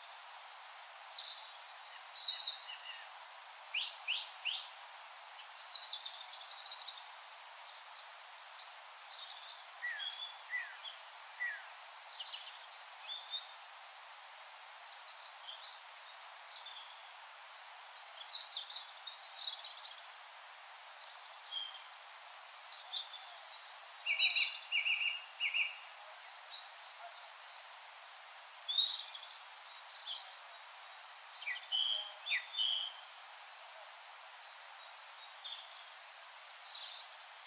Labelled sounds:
Song Thrush (Turdus philomelos)
- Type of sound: song